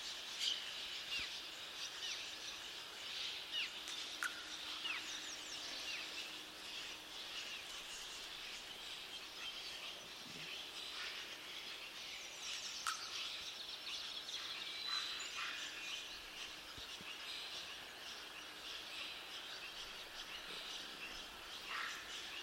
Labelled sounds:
American Cliff Swallow (Petrochelidon pyrrhonota)